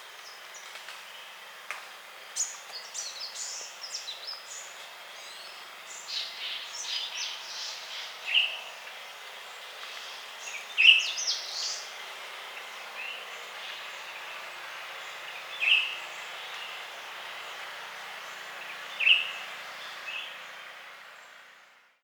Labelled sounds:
Blue-winged Leafbird (Chloropsis moluccensis)
- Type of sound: song